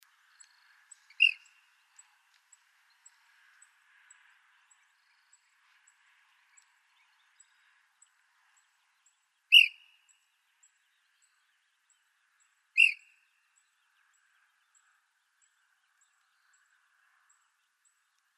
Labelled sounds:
Ash-throated Flycatcher (Myiarchus cinerascens)
- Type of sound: call
- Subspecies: cinerascens
- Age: adult
- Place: Twin Peaks Campground, Organ Pipe Cactus N.M., Pima County, Arizona, United States
- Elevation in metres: 500
- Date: 2019-02-27 07:00
- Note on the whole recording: calling from inside a Palo Verde, 1-3 m up, taking off at the end; bad vehicle partly filtered in first part